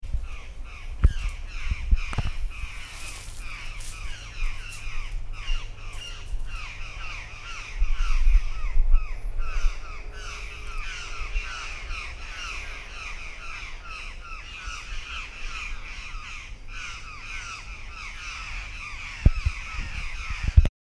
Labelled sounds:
Curl-crested Jay (Cyanocorax cristatellus)
- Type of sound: alarm call
- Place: Israelândia, Israelândia, Goiás, Brazil
- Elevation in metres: 420
- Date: 2016-05-20 08:45